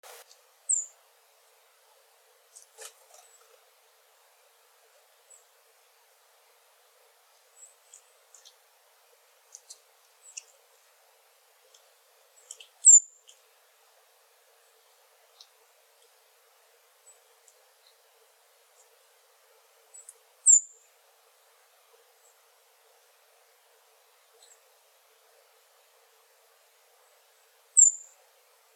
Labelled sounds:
European Robin (Erithacus rubecula)
- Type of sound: call
- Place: Siebentischwald, Augsburg, Bavarian Swabia, Bavaria, Germany
- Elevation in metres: 500
- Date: 2017-11-07 16:30